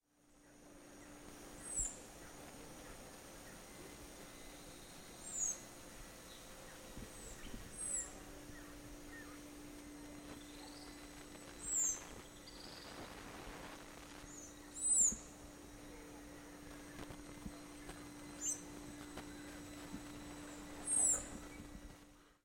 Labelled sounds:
Yellow-winged Tanager (Thraupis abbas)
- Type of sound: call
- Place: Tikal, Peten, Guatemala
- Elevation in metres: 300
- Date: 2018-07-31 17:30
- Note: Bird giving soft and thin calls from tree by top of Temple 2. Seen well